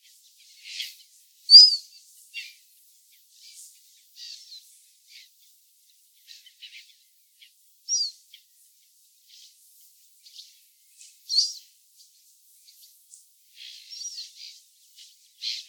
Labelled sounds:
Western Marsh Harrier (Circus aeruginosus)
- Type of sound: alarm call, flight call
- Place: Vauvert, Gard, Languedoc-Roussillon, France
- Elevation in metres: 0
- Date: 2017-04-07 08:00